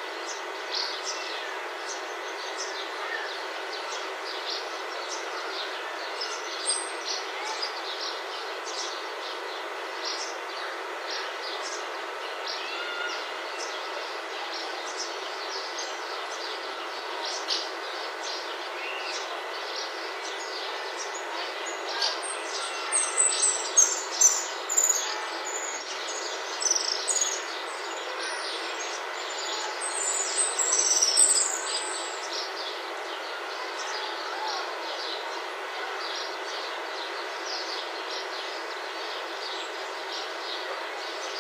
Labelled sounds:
Little Swift (Apus affinis)
- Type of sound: flight call